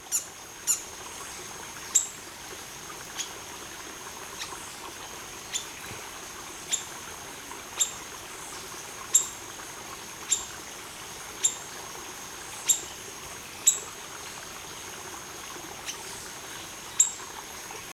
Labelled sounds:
Ochre-bellied Flycatcher (Mionectes oleagineus)
- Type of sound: call
- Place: La Pandura, Santa Bárbara, Honduras
- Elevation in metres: 850
- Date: 2012-08-24 08:30